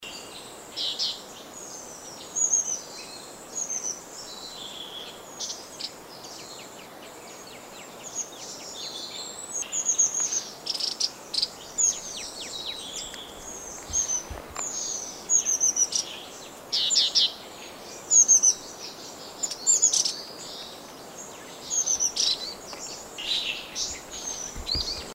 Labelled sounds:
Whiskered Yuhina (Yuhina flavicollis)
- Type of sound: call
- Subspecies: flavicollis
- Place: Tingtibi, Zhemgang, Bhutan
- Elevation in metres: 550
- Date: 2012-11-11 10:30